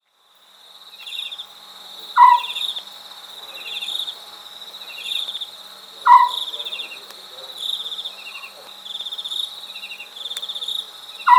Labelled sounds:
African Scops Owl (Otus senegalensis)
- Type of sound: song
- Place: Notten's Bush Camp, South Africa
- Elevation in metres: 330
- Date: 2012-09-17 18:57